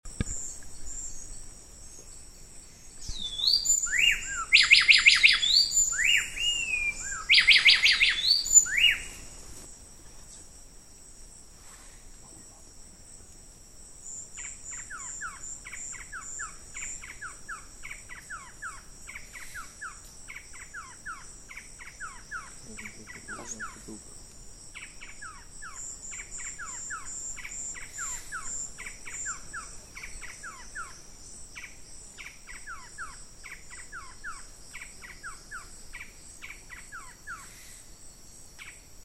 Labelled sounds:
Coraya Wren (Pheugopedius coraya)
- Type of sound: call, song
- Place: Orellana, Ecuador
- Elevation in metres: 240
- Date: 2012-12-20 12:00